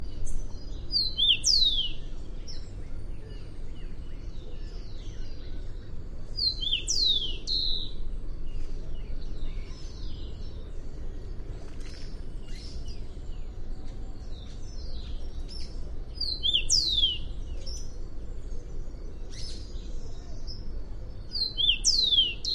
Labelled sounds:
Rufous-collared Sparrow (Zonotrichia capensis)
- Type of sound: song
- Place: Manizales, Manizales, Caldas, Colombia
- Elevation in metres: 1900
- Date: 2016-08-17 09:00